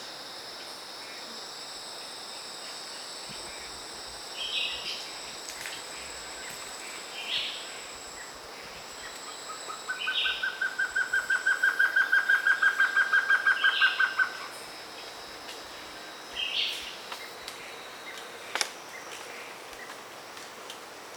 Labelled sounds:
Guianan Trogon (Trogon violaceus)
- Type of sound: song